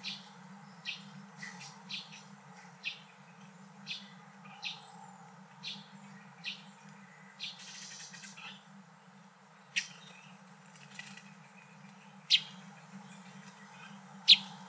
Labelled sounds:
Eurasian Tree Sparrow (Passer montanus)